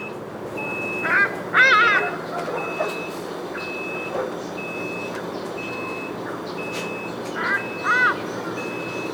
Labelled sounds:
Hadada Ibis (Bostrychia hagedash)
- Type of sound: flight call
- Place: Pretoria Station Taxi Rank, Thabo Sehume Str (near Pretoria), City of Tshwane Metropolitan Municipality, Gauteng, South Africa
- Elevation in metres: 1300
- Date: 2024-03-01 15:00